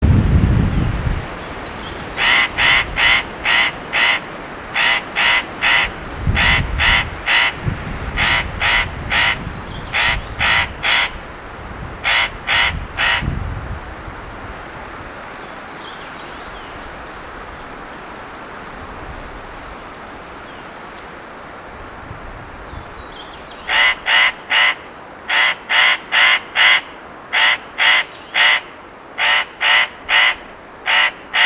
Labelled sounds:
Spotted Nutcracker (Nucifraga caryocatactes)
- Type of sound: alarm call, call
- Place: Momskiy Natsional'nyy Ulus, Sakha Republic, Russian Federation
- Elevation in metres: 420
- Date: 2021-06-17 07:30